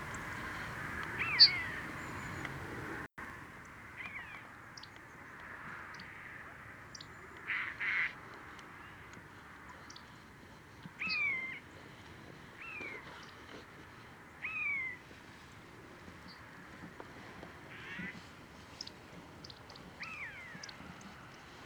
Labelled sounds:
Yellowhammer (Emberiza citrinella)